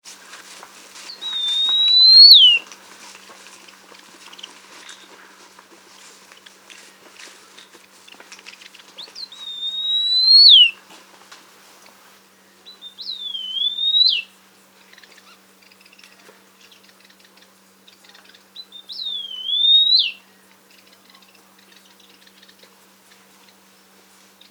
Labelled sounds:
Sunda Bush Warbler (Horornis vulcanius)
- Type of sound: song
- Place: Mount Kinabalu, Sabah, Borneo, Malaysia
- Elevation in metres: 3600
- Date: 2014-01-05 10:45